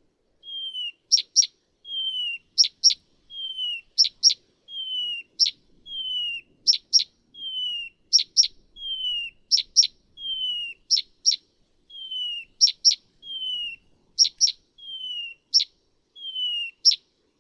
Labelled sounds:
Blyth's Reed Warbler (Acrocephalus dumetorum)
- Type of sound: song